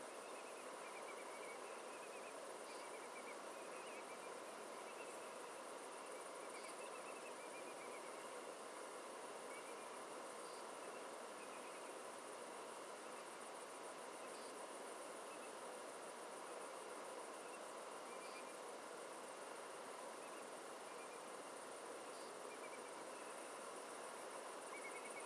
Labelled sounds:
Eurasian Whimbrel (Numenius phaeopus)
- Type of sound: nocturnal flight call